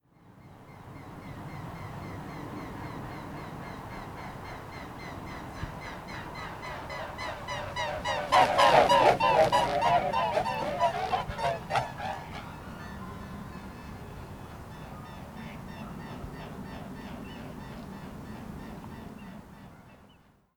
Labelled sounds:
Mute Swan (Cygnus olor)
- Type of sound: wingbeats
- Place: Tychy, Tychy, śląskie, Poland
- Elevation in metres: 260
- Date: 2019-10-19 17:00